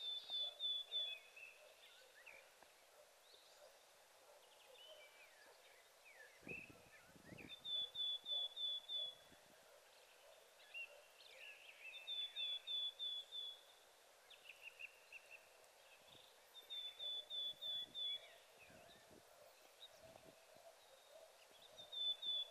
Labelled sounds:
Willow Tit (Poecile montanus)
- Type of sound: song